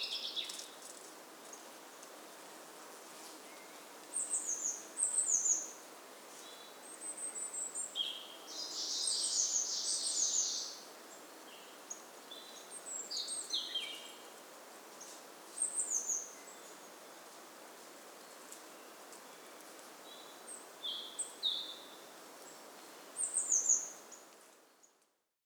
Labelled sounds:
Eurasian Blue Tit (Cyanistes caeruleus)
- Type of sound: call